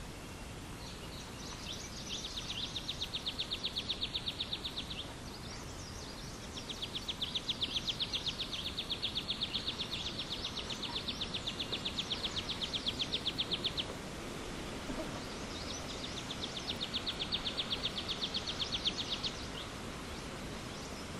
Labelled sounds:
Black-eared Shrike-babbler (Pteruthius melanotis)
- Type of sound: song